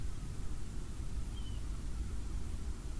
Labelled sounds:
Ruff (Calidris pugnax)
- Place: Filey, North Yorkshire, United Kingdom
- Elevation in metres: 50
- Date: 2020-09-05 03:35